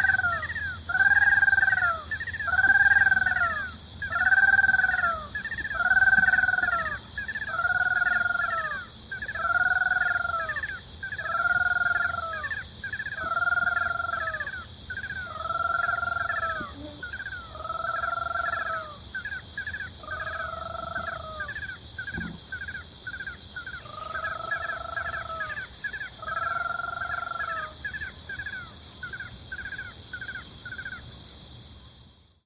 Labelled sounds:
Ash-throated Crake (Mustelirallus albicollis)